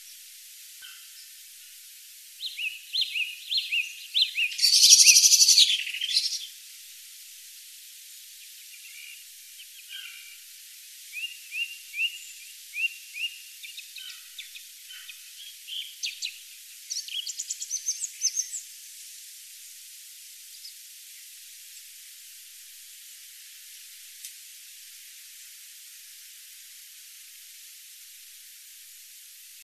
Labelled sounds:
Song Thrush (Turdus philomelos)
- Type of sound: song